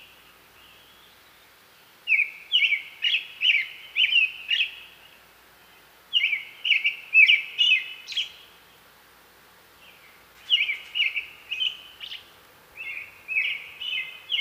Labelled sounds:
American Robin (Turdus migratorius)
- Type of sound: dawn song